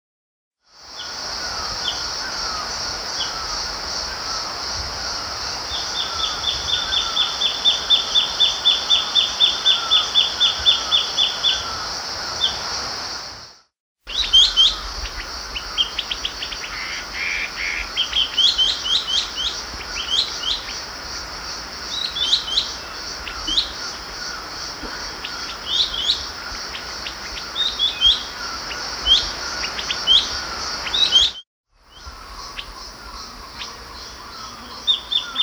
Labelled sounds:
Himalayan Cutia (Cutia nipalensis)
- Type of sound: call, song
- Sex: female, male
- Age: adult
- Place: east of Wangdue Phodrang, Bhutan
- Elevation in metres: 2100
- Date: 1994-05-02 13:30